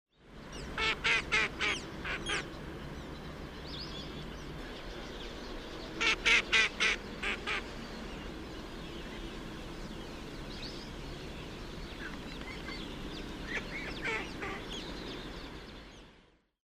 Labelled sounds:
Red-billed Teal (Anas erythrorhyncha)
- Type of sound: call
- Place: Tsarasaotra park, Antananarivo, Madagascar
- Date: 2012-10-15 11:00